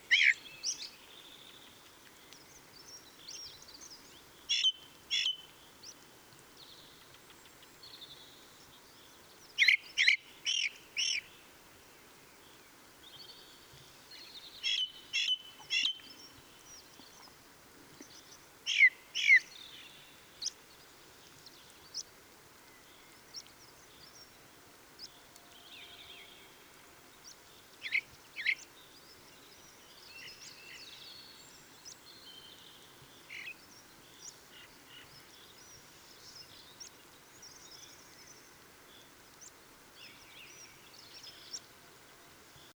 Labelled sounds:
Ring Ouzel (Turdus torquatus)
- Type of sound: song